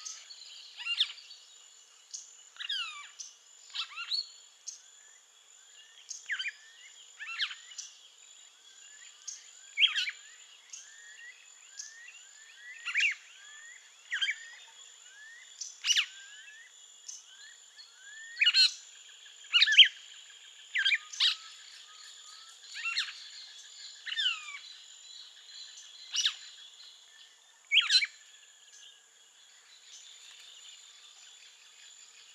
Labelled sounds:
Red-crested Cardinal (Paroaria coronata)